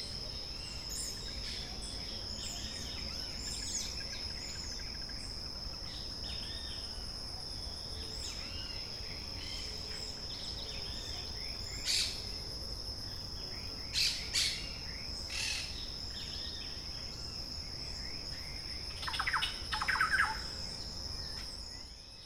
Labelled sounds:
Thrush-like Wren (Campylorhynchus turdinus)